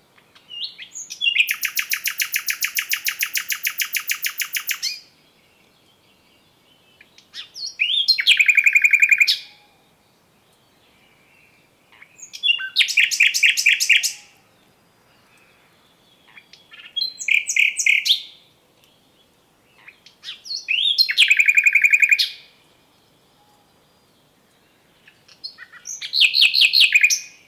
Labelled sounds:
Common Nightingale (Luscinia megarhynchos)
- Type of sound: song